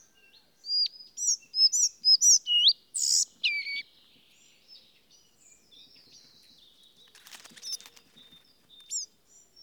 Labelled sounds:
Collared Flycatcher (Ficedula albicollis)
- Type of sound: song
- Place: Salmbärshagen, Gotland, Sweden
- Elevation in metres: 50
- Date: 2015-05-24 05:32
- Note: A bird sang a single phrase and was immediately attacked by another. This was in a grove with a lot of Collared Flycatchers